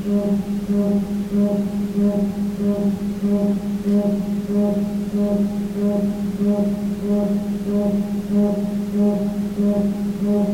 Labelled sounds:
Japanese Scops Owl (Otus semitorques)
- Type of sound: call